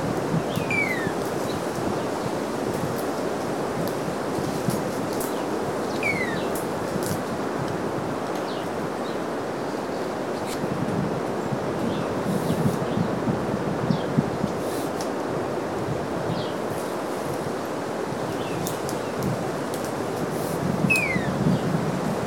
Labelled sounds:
Noronha Elaenia (Elaenia ridleyana)
- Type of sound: call